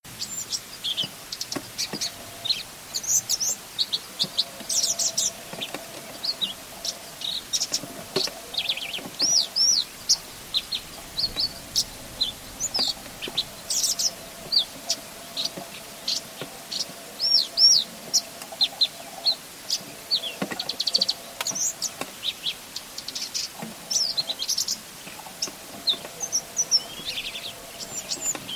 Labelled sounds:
Karoo Scrub Robin (Cercotrichas coryphoeus)
- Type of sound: song
- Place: Aberdeen Plain, Western District, Eastern Cape, South Africa
- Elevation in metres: 480
- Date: 2015-09-26 12:30
- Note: Bird seen calling from the top of a bush in early spring